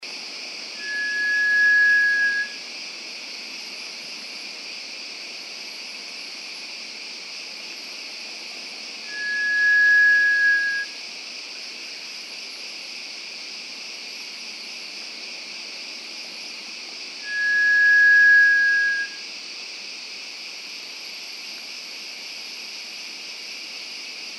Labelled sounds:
Rail-babbler (Eupetes macrocerus)
- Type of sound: song
- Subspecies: macrocerus
- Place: The Gap, Selangor, Malaysia
- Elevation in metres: 900
- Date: 2008-06-07 13:58
- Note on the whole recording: Response to playback. A rather high record for this species